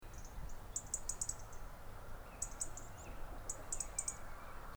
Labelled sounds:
European Robin (Erithacus rubecula)
- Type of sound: call
- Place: Weisdale, Shetland Islands, Scotland, United Kingdom
- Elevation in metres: 30
- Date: 2021-10-01 08:30
- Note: Calls from bird in garden hedge, with a second in the background